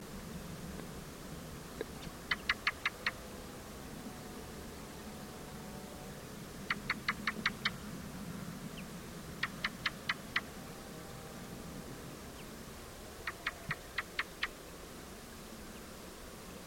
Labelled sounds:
Ring Ouzel (Turdus torquatus)
- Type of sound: call
- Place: Pyrénées National Park (near Arbéost), Hautes-Pyrénées, Midi-Pyrénées, France
- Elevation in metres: 1400
- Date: 2019-03-28 08:00